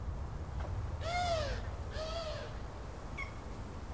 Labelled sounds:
Eurasian Collared Dove (Streptopelia decaocto)
- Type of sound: alarm call
- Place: Amersfoort, Graaf Janlaan, Utrecht, Netherlands
- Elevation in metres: 10
- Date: 2018-11-10 08:30